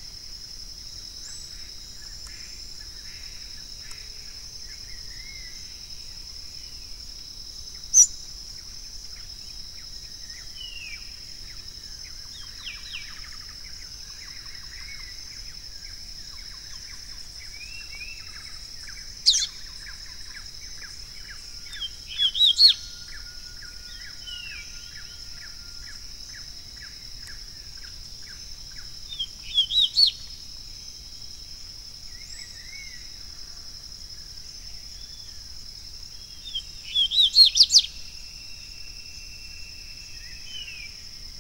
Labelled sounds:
Yellow-bellied Seedeater (Sporophila nigricollis)